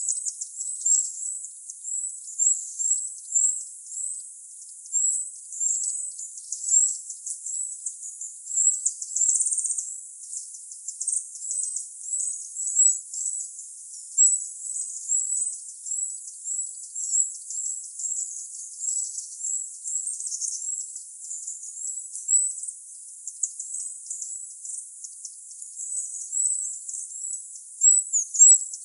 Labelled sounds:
Goldcrest (Regulus regulus)